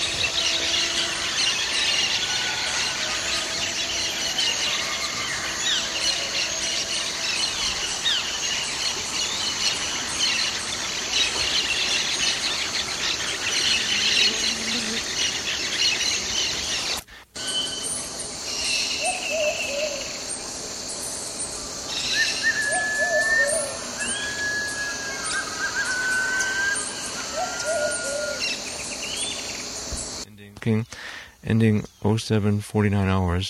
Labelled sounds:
Western Striolated Puffbird (Nystalus obamai)
- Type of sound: song